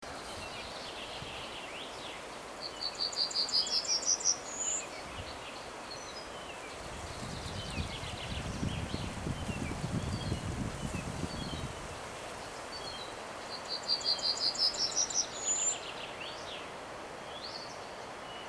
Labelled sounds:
Yellowhammer (Emberiza citrinella)
- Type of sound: song
- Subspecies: erythrogenys
- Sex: male
- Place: Kuvandyksky District, Orenburgskaya oblast, Russian Federation
- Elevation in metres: 500
- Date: 2014-05-19 08:00